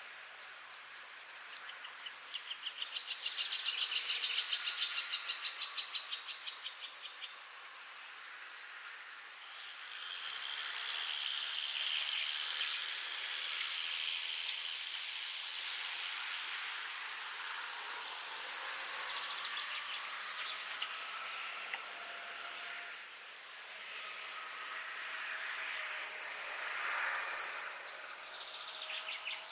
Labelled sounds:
Yellowhammer (Emberiza citrinella)
- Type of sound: song